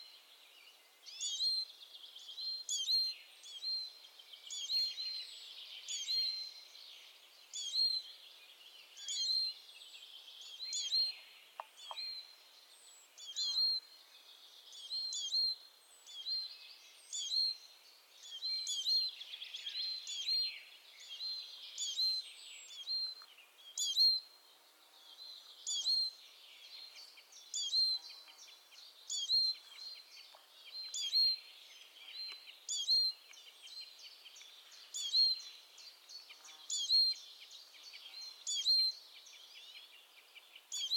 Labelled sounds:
Eurasian Siskin (Spinus spinus)
- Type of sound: call